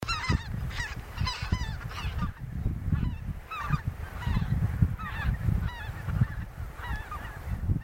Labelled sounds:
Greater White-fronted Goose (Anser albifrons)
- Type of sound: call
- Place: Hongseong-gun, Chungcheongnam-do, South Korea
- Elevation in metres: 0
- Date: 2014-10-19 13:30
- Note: group calling while approaching landing